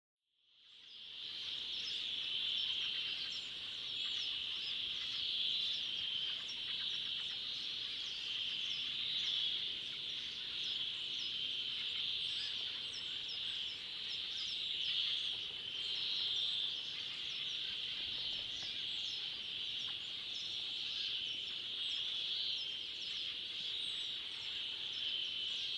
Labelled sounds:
Brambling (Fringilla montifringilla)
- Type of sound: song
- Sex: female, male
- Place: Helgøya, Ringsaker, Hedmark, Norway
- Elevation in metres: 280
- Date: 2016-04-26 06:40
- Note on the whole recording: At least 300 brambling's in one choir